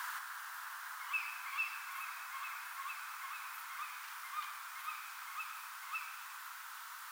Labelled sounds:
Tawny Owl (Strix aluco)
- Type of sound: call
- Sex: female
- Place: Augsburg, Siebenbrunn-Süd north, Germany
- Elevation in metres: 500
- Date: 2016-09-13 00:00